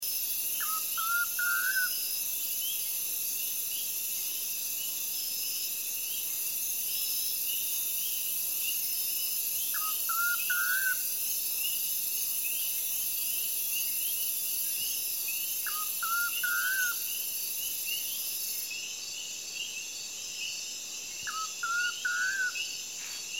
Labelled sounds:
Choco Poorwill (Nyctiphrynus rosenbergi)
- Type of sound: song
- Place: Buenaventura, Valle del Cauca, Colombia
- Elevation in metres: 100
- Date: 2014-03-15 19:30